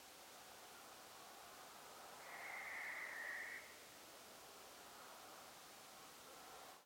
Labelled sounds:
Western Barn Owl (Tyto alba)
- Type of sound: song
- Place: Wetteraukreis (near Bad Vilbel), Darmstadt, Hessen, Germany
- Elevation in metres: 140
- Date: 2020-03-25 01:30